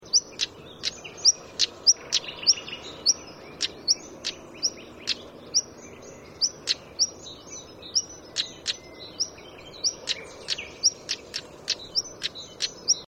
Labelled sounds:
European Stonechat (Saxicola rubicola)
- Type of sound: call
- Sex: male
- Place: Plans de la Vinya nova, Collbató, Catalunya, Spain
- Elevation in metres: 440
- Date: 2014-05-18 07:27